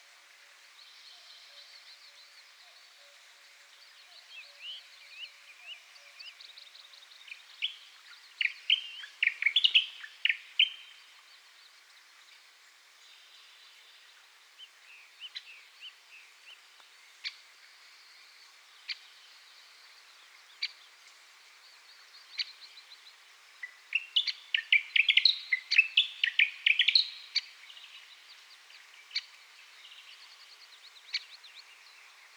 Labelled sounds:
Gray's Grasshopper Warbler (Helopsaltes fasciolatus)
- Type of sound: song